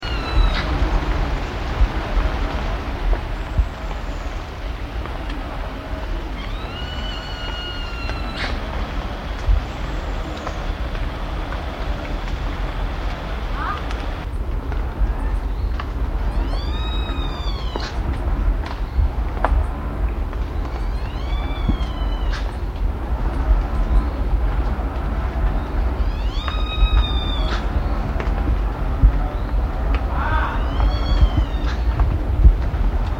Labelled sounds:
Strong-billed Woodcreeper (Xiphocolaptes promeropirhynchus)
- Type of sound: call
- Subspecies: promeropirhynchus
- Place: Mindo area, Ecuador
- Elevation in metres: 1800
- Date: 1999-10-03 09:30